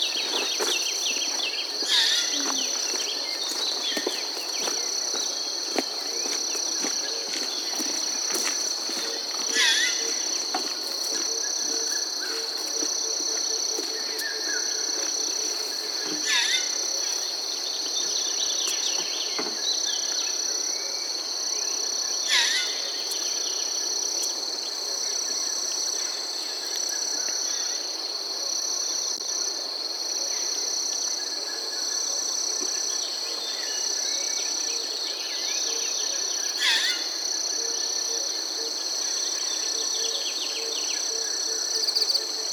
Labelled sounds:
Splendid Starling (Lamprotornis splendidus)
- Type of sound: call
- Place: Mainaro, Kibale National Park, Kamwenge, Western Region, Uganda
- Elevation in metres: 1200
- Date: 2013-03-14 09:00
- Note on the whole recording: Lamprotornis starling feeding on palm fruits at the edge of forest. Could be Splendid Starling?